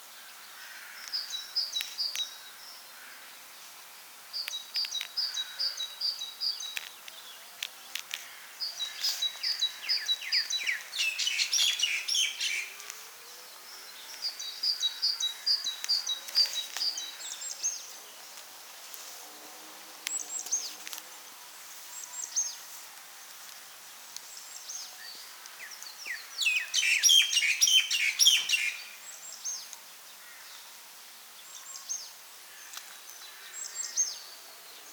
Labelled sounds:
Great Tit (Parus major)
- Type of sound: call
- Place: Maarav Hasharon (near Givat Haim), HaSharon, Center District, Israel
- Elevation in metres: 30
- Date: 2023-01-21 09:00